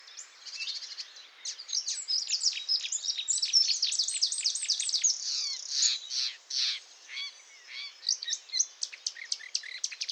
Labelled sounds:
Marsh Warbler (Acrocephalus palustris)
- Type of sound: mimicry/imitation, song
- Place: Gif-sur-Yvette, Essonne, Île-de-France, France
- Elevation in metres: 60
- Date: 2020-05-22 06:00